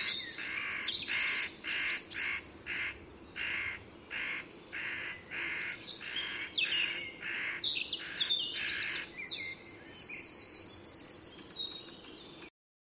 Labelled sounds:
Spotted Nutcracker (Nucifraga caryocatactes)
- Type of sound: call